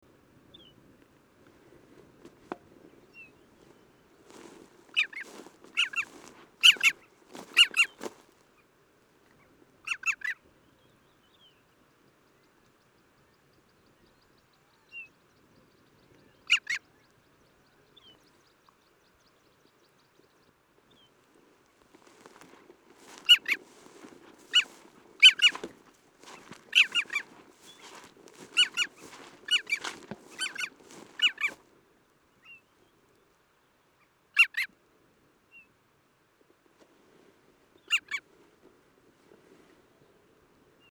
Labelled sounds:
Long-tailed Jaeger (Stercorarius longicaudus)
- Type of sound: call, flight call
- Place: Berlevåg, Finnmark, Norway
- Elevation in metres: 240
- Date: 2004-06-19